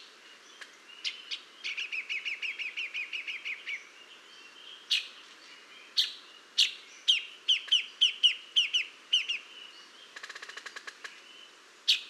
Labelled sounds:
Sharpe's Greenbul (Phyllastrephus alfredi)
- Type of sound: song